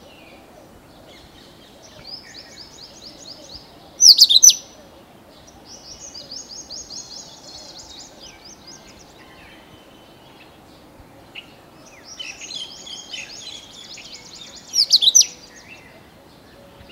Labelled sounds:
Indian Robin (Copsychus fulicatus)
- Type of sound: song